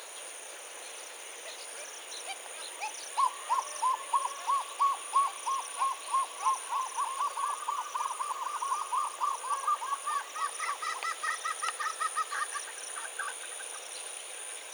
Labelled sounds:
Western Plantain-eater (Crinifer piscator)
- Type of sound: song
- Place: Bolanha Achada do Burro, Bissau, Guinea-Bissau
- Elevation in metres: 0
- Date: 2023-06-22 07:00